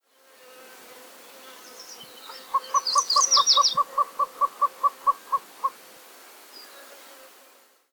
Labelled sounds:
Greater Roadrunner (Geococcyx californianus)
- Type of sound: call
- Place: Beaver Dam Wash, Washington County, Utah, United States
- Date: 2011-05-21 16:23